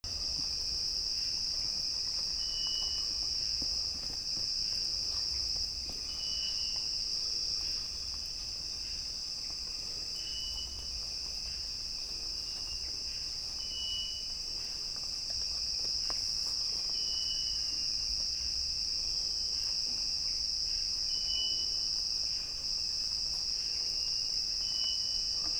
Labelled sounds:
Blackcap Illadopsis (Illadopsis cleaveri)
- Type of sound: call
- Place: Ankasa NP, Ghana
- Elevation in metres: 100
- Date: 2024-03-22 10:00